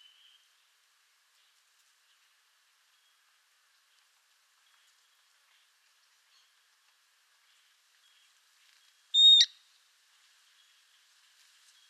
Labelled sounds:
Northern Beardless Tyrannulet (Camptostoma imberbe)
- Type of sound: call